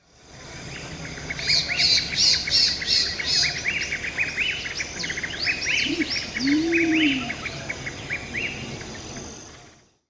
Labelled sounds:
Rufous-banded Honeyeater (Conopophila albogularis)
- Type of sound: call, song
- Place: Kakadu National Park (near Kakadu), Northern Territory, Australia
- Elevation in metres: 10
- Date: 2013-11-06 07:30
- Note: Call at beginning followed by softer song, interrupted by White-gaped Honeyeater song